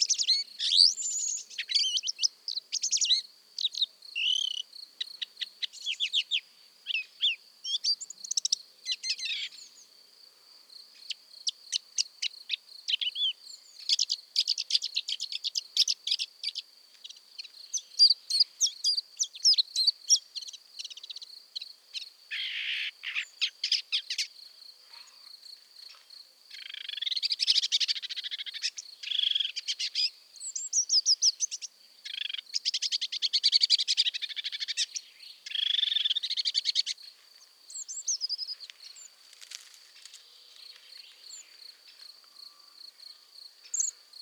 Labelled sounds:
Red-backed Shrike (Lanius collurio)